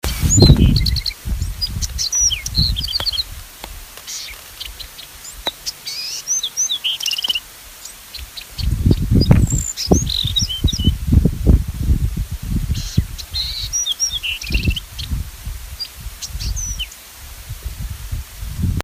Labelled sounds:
Bewick's Wren (Thryomanes bewickii)
- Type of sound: call, song
- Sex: male
- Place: Arizona (near Pima), Graham County, Arizona, United States
- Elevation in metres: 1000
- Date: 2017-03-21 08:30
- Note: Fairly typical song but seems a little sped up and frantic. Singing from dense riparian shrubs in a dry wash surrounded by creosote flats, about 20ft from me. Amplified and high pass filter with Audacity